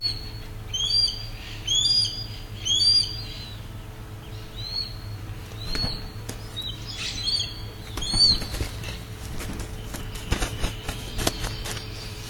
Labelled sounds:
Harris's Hawk (Parabuteo unicinctus)
- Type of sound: song
- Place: San Pedro de Timote- Florida, Uruguay
- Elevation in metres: 170
- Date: 2014-04-04 17:00